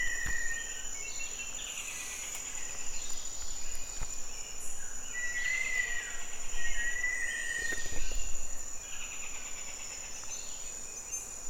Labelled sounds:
Little Tinamou (Crypturellus soui)
- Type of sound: song
- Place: Bosque del Rio Tigre Lodge, Osa Peninsula, Costa Rica
- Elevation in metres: 80
- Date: 2020-03-06 07:00